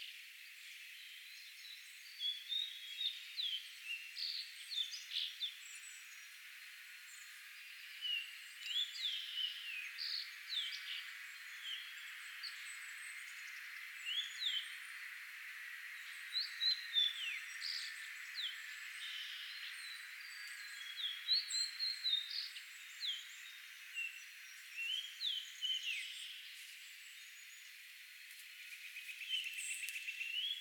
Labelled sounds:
Red Fox Sparrow (Passerella iliaca)
- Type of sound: song